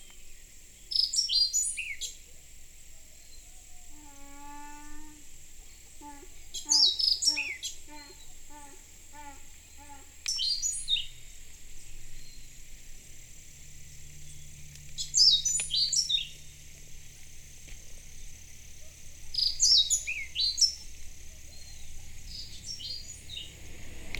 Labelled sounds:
Orange-billed Nightingale-Thrush (Catharus aurantiirostris)
- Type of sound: song
- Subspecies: melpomene
- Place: Las Cruces, Motozintla, Chiapas, Mexico
- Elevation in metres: 1900
- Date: 2007-06-13 10:00